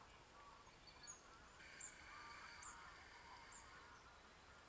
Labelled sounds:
Olive-backed Pipit (Anthus hodgsoni)
- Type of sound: flight call
- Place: Norderney (East), Niedersachsen, Germany
- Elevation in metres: 0
- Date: 2022-10-26 08:32